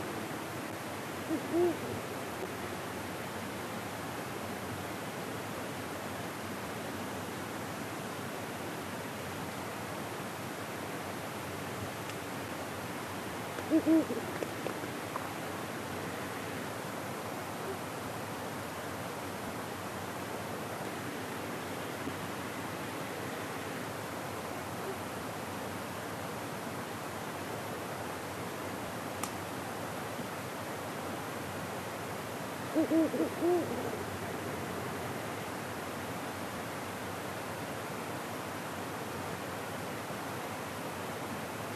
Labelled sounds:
Lesser Horned Owl (Bubo magellanicus)
- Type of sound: song